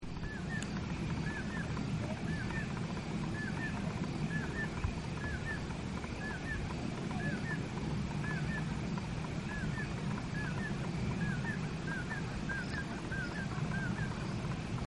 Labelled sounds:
Common Poorwill (Phalaenoptilus nuttallii)
- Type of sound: song
- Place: Trabuco Canyon, Orange County, California, United States
- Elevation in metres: 480
- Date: 2020-03-28 19:26
- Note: This was recorded in the evening after the sun had gone down. What is also puzzling is a background dry rattle-like sound that seemingly stopped when the calling stopped (on a longer recording). Don't know if that sound is related or not to the call